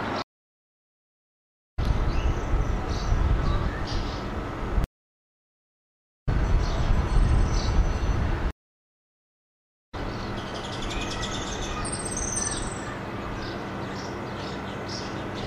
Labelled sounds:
Little Swift (Apus affinis)
- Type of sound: flight call